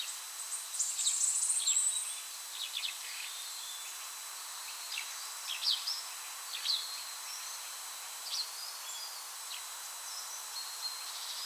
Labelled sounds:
Eurasian Skylark (Alauda arvensis)
- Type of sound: flight call
- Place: Hov, Uppsala, Uppsala län, Sweden
- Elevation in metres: 30
- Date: 2021-09-19 06:35